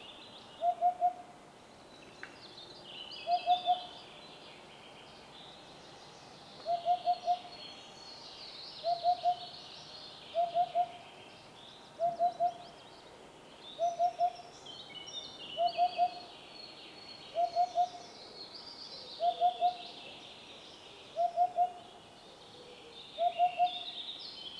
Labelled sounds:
Eurasian Hoopoe (Upupa epops)
- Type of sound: song